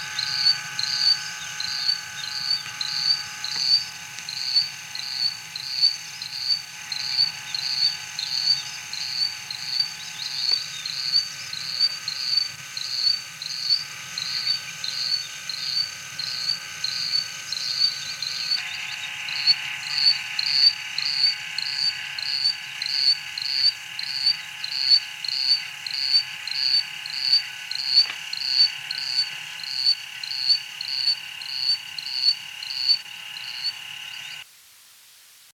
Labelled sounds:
Dalat Bush Warbler (Locustella idonea)
- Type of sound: song